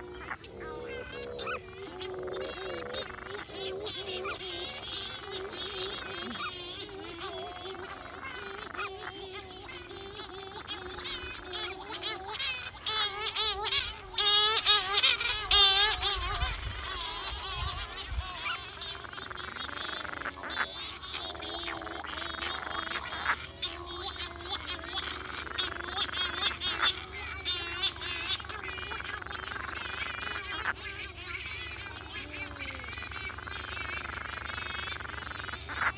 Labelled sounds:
Monteiro's Storm Petrel (Hydrobates monteiroi)
- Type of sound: song